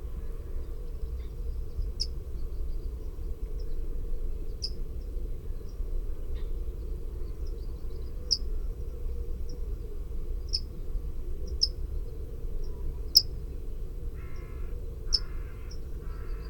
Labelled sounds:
Corn Bunting (Emberiza calandra)
- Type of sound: call